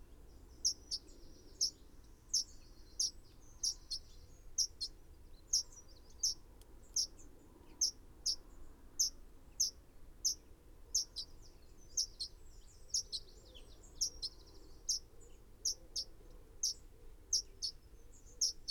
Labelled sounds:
Yellowhammer (Emberiza citrinella)
- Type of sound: call